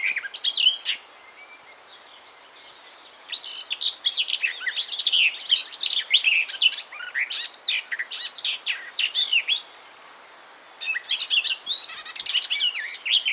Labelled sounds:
Garden Warbler (Sylvia borin)
- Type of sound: song